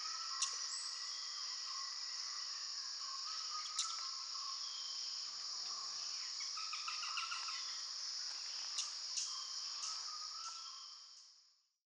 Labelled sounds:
Nilgiri Flowerpecker (Dicaeum concolor)
- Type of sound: call